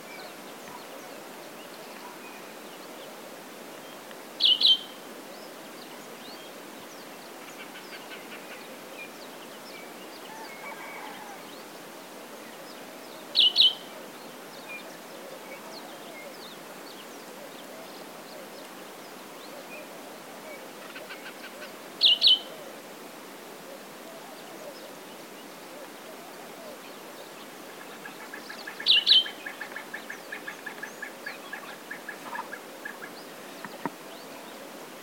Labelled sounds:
Yellow-throated Bush Sparrow (Gymnoris superciliaris)
- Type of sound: call